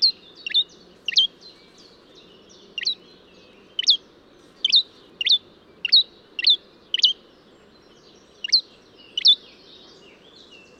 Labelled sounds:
Marsh Warbler (Acrocephalus palustris)
- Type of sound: song